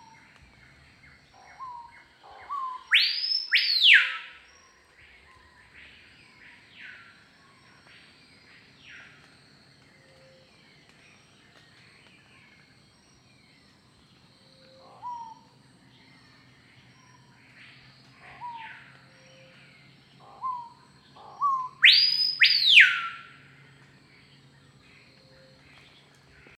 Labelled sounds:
Screaming Piha (Lipaugus vociferans)
- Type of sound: song